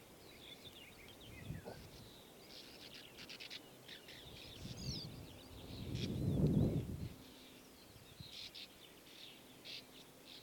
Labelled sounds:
Sand Martin (Riparia riparia)